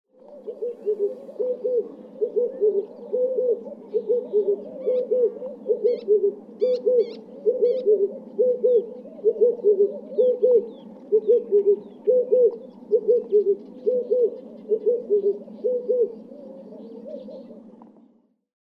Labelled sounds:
Red-eyed Dove (Streptopelia semitorquata)
- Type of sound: song
- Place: Tangua river bridge south of Calvinia, Northern Cape, South Africa
- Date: 2017-09-19 15:00